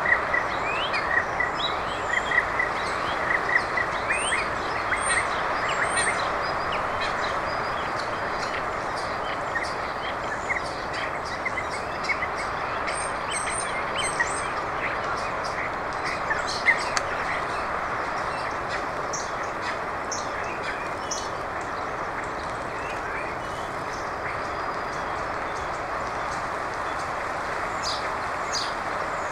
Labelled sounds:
Common Starling (Sturnus vulgaris)
- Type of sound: song